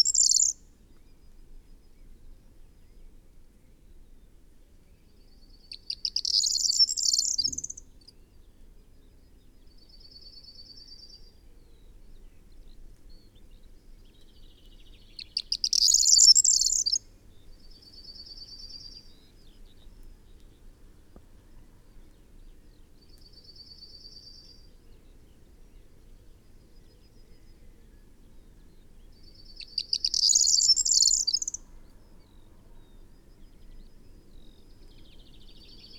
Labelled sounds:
Corn Bunting (Emberiza calandra)
- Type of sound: song